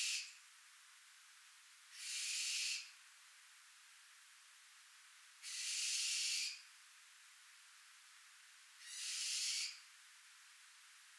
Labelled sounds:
Western Barn Owl (Tyto alba)